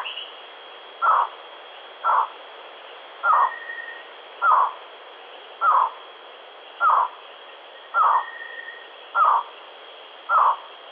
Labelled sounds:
Cebu Hawk-Owl (Ninox rumseyi)
- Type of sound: call